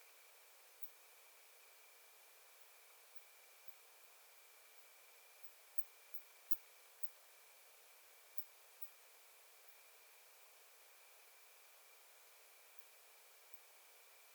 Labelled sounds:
Tawny Owl (Strix aluco)
- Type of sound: song